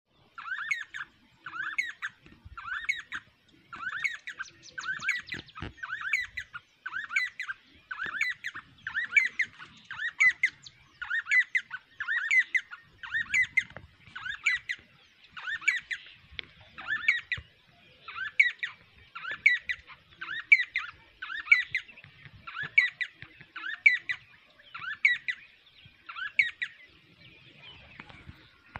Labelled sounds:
D'Arnaud's Barbet (Trachyphonus darnaudii)
- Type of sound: song
- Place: Mandegee farm, oloitoktok, Kenya
- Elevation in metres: 1500
- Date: 2020-11-11 9:39